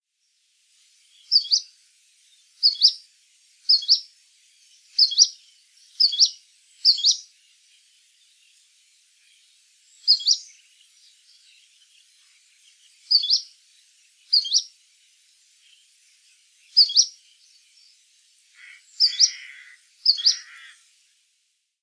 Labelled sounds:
Hume's Leaf Warbler (Phylloscopus humei)
- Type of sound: call
- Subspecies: humei
- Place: Sorbulak lake, Almaty province, Kazakhstan
- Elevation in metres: 750
- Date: 2011-05-10 10:30